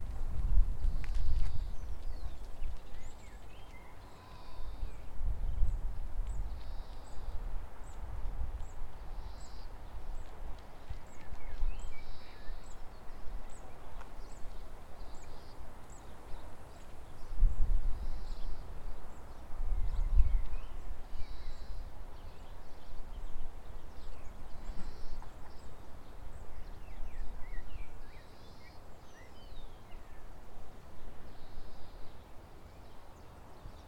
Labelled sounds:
European Greenfinch (Chloris chloris)
- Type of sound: call
- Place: Tarragonès (near Cambrils), Tarragona, Catalunya, Spain
- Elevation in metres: 30
- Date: 2020-05-11 09:30